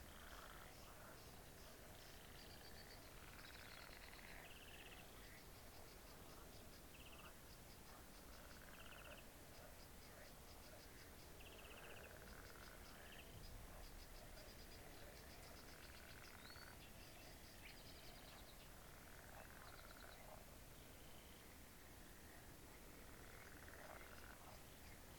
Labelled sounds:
Baillon's Crake (Zapornia pusilla)
- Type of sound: song